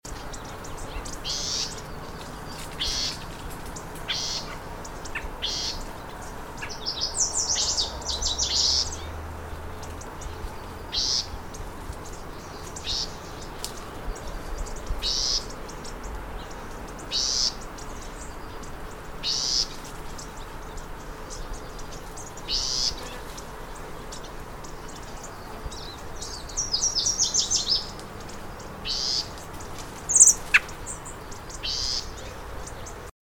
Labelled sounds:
Bewick's Wren (Thryomanes bewickii)